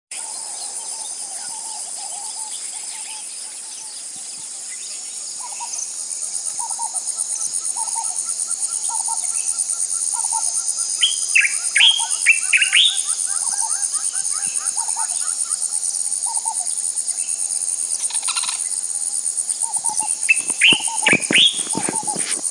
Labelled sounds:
Vinaceous Dove (Streptopelia vinacea)
- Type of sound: song
- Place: Foundiougne, Fatick, Senegal
- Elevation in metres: 20
- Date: 2016-10-24 10:39